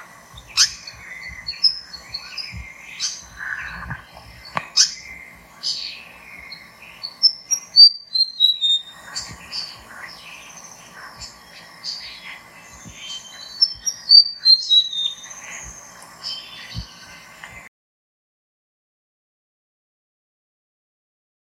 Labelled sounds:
White-throated Fantail (Rhipidura albicollis)